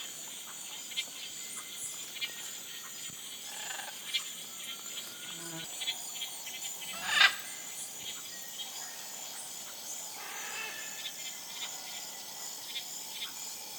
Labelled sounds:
Blue-and-yellow Macaw (Ara ararauna)
- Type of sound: song